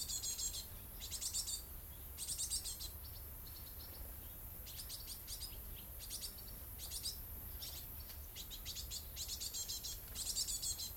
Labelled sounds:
Great Tit (Parus major)
- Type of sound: begging call